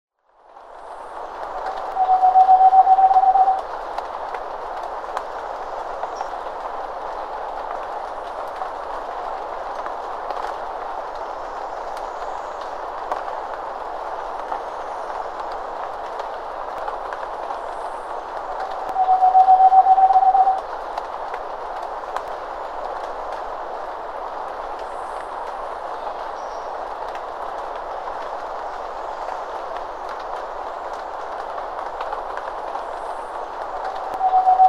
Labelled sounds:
Moustached Antpitta (Grallaria alleni)
- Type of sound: song
- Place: Mindo Loma, Pichincha, Ecuador
- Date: 2006-02-26 06:30
- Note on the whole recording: ID certainty 100%. (Archiv. tape 195 side A track 40 seq. C)